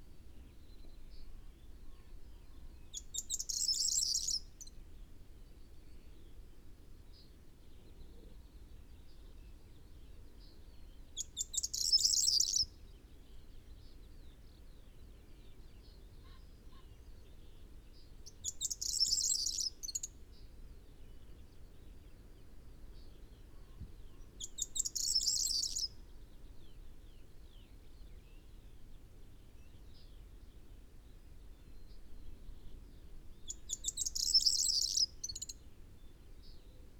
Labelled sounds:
Corn Bunting (Emberiza calandra)